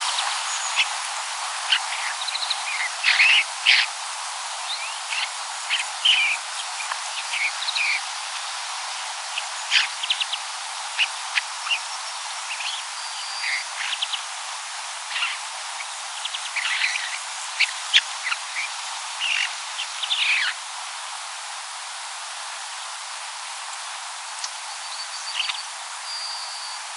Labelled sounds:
Red-backed Shrike (Lanius collurio)
- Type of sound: song
- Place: Augsburg, Schiessplatzheide a, Germany
- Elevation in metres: 500
- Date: 2011-07-28
- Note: At a heath in mixed forest near nest -- sound: "adult-more like subsong"